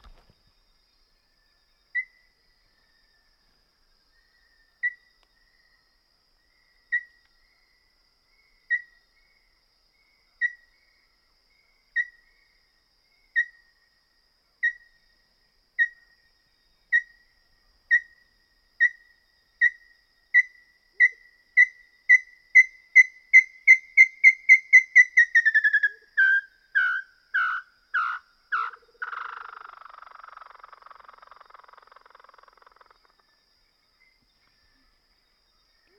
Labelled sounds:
Small-billed Tinamou (Crypturellus parvirostris)
- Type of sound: song
- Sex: female
- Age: adult
- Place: South of Palermo, Bolivia
- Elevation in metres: 190
- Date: 2021-05-13 05:54
- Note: In serrado on the edge of riverine forest. Complete song maybe missing the first note